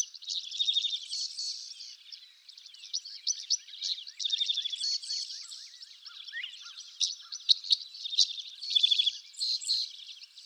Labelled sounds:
Dickcissel (Spiza americana)